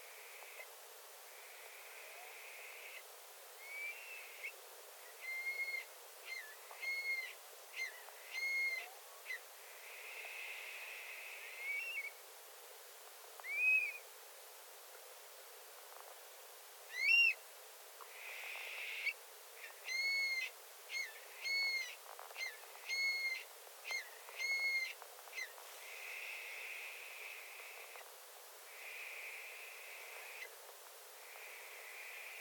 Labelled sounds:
Eurasian Stone-curlew (Burhinus oedicnemus)